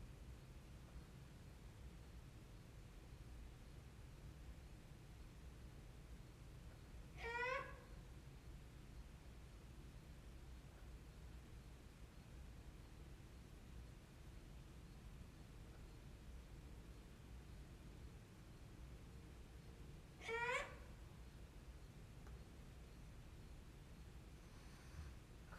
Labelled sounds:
Great Horned Owl (Bubo virginianus)
- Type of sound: call